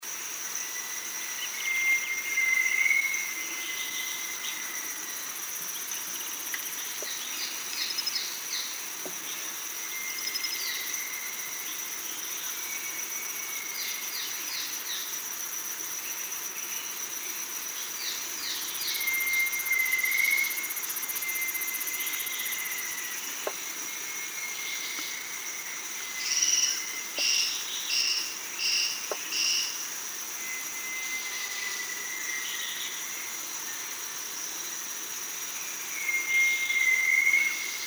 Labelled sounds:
Little Tinamou (Crypturellus soui)
- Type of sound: song
- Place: Boa Nova wet forest, Bahia, Brazil
- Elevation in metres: 800
- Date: 1999-05-11 09:35